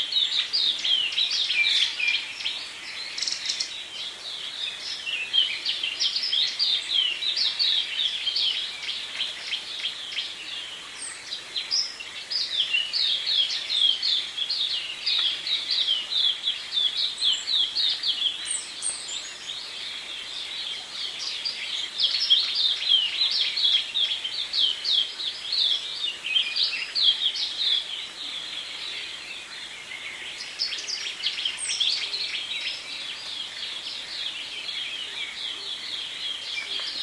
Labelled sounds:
Cape White-eye (Zosterops virens)
- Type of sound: call